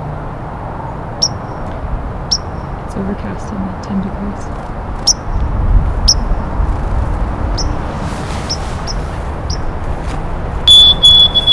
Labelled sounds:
White-throated Sparrow (Zonotrichia albicollis)
- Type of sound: song